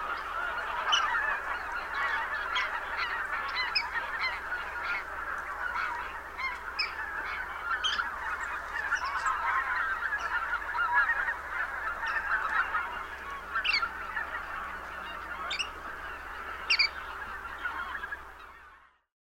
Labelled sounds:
Water Rail (Rallus aquaticus)
- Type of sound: call